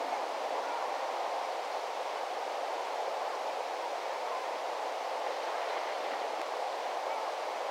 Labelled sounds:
Long-tailed Duck (Clangula hyemalis)
- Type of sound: nocturnal flight call
- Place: Tingsryd Municipality, Kronoberg County, Sweden
- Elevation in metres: 150
- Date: 2024-04-08 22:30